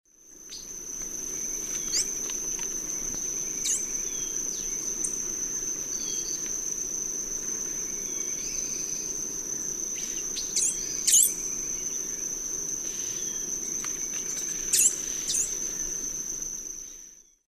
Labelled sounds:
Swallow Tanager (Tersina viridis)
- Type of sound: call
- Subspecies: occidentalis
- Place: Napo: km 11.6 Narupa-Loreto road, Ecuador
- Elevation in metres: 1275